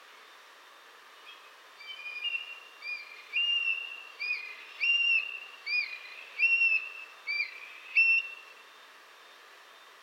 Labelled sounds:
Eurasian Stone-curlew (Burhinus oedicnemus)
- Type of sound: nocturnal flight call
- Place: Plaça Vila VNG - Catalunya, Spain
- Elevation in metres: 20
- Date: 2021-10-08 00:21